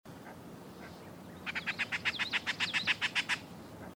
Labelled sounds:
Bullock's Oriole (Icterus bullockii)
- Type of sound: call
- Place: Revelstoke, Columbia-Shuswap, British Columbia, Canada
- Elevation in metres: 440
- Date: 2017-07-06 10:00
- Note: Close to northern limit of BC range here